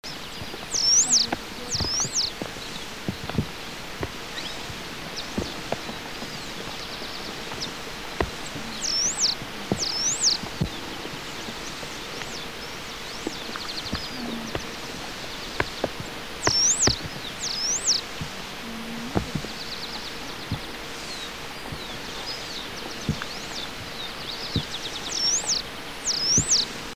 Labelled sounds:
Band-tailed Sierra Finch (Porphyrospiza alaudina)
- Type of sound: song
- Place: Chuquisaca: N. of Tarabuco, Bolivia
- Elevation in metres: 3300
- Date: 1995-03-22